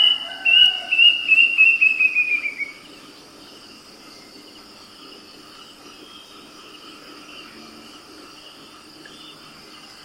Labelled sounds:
Plaintive Cuckoo (Cacomantis merulinus)
- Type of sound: song